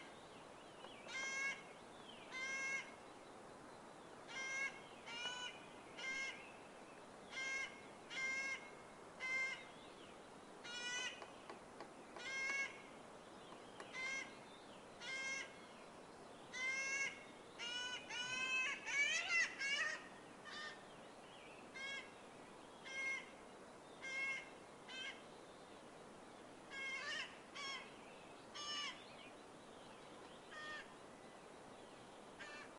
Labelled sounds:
Spotted Nutcracker (Nucifraga caryocatactes)
- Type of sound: call